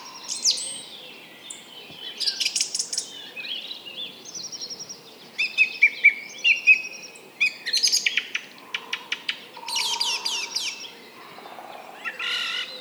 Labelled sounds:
Song Thrush (Turdus philomelos)
- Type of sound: song